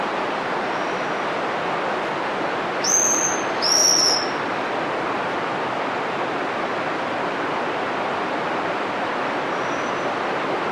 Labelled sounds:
Bornean Whistling Thrush (Myophonus borneensis)
- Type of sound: call
- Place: Mount Kinabalu, Mesilau Sector, Sabah, Borneo, Malaysia
- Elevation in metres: 1900
- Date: 2013-08-17 07:00
- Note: Filtered for water noise